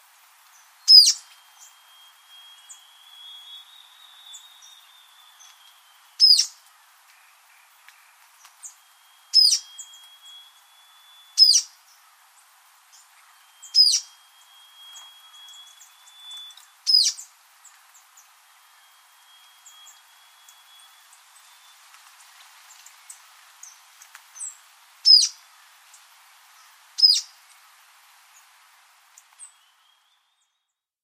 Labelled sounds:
Rufous-tailed Antbird (Drymophila genei)
- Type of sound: call
- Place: Pico da Caledônia, Nova Friburgo, RJ, Brazil
- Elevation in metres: 1800
- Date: 2015-10-01 09:30